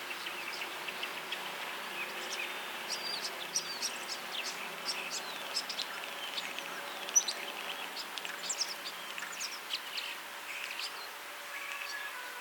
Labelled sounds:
Spotless Starling (Sturnus unicolor)
- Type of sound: song
- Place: Algajola, Haute-Corse, Corse, France
- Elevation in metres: 20
- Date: 2018-10-08 12:30